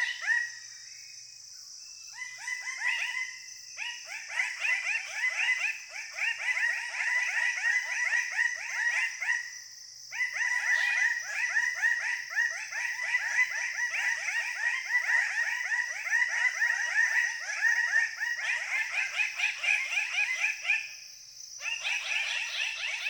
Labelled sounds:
Red Bird-of-paradise (Paradisaea rubra)
- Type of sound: song